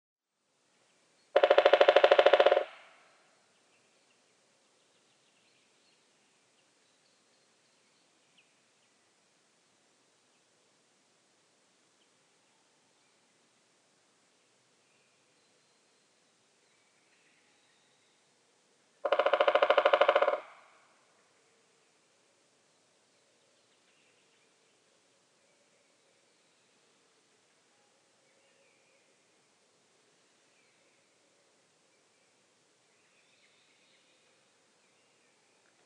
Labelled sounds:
Eurasian Three-toed Woodpecker (Picoides tridactylus)
- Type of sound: drumming
- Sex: female
- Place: Rörmyran, Östervåla area, Uppland, Sweden
- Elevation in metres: 70
- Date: 2014-03-24 05:55